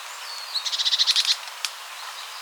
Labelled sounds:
Azure Tit (Cyanistes cyanus)
- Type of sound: call
- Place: Selengisk, 4.5km west at River bend along road M55, towards Ulan-Ude, Russian Federation
- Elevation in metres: 470
- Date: 2018-06-03 07:00